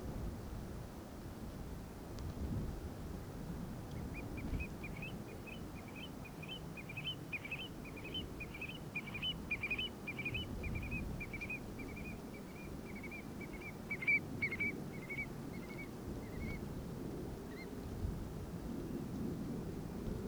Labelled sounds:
Eurasian Stone-curlew (Burhinus oedicnemus)
- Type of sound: nocturnal flight call
- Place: Arrondissement de Tulle (near Albussac), Correze, Nouvelle-Aquitaine, France
- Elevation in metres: 500
- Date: 2024-02-15 22:17